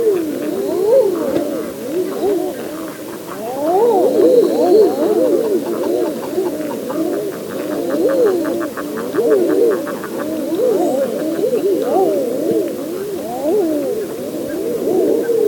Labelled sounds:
Common Eider (Somateria mollissima)
- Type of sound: call